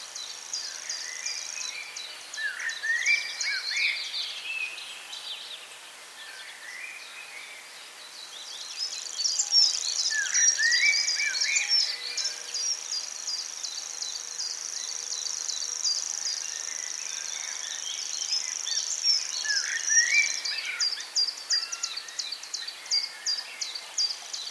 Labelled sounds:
Common Blackbird (Turdus merula)
- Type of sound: song